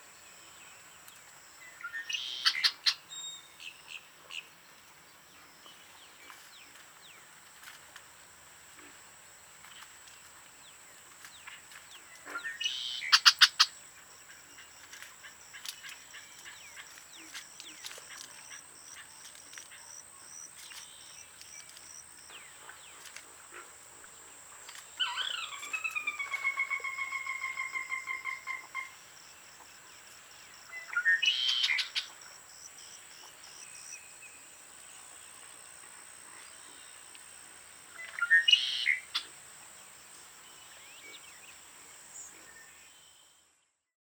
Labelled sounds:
Red-winged Blackbird (Agelaius phoeniceus)